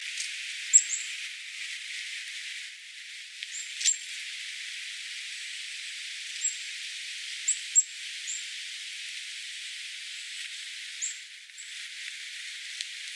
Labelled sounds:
Black-capped Chickadee (Poecile atricapillus)
- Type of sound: call
- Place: Algonquin Highlands, Haliburton County, Ontario, Canada
- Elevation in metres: 380
- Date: 2014-10-18 15:00
- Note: Group of 3 Chickadees calling along the Skidoo trail